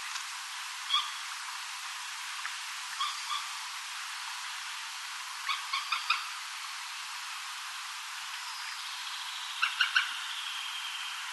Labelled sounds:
Common Moorhen (Gallinula chloropus)